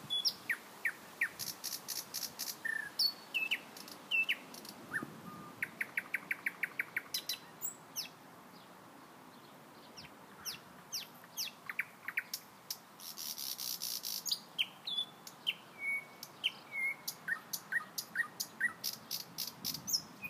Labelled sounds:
Thrush Nightingale (Luscinia luscinia)
- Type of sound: song